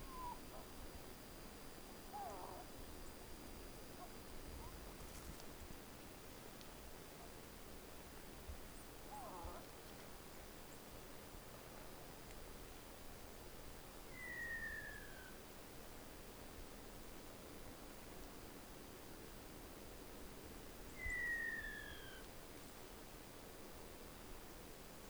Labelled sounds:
Montezuma Quail (Cyrtonyx montezumae)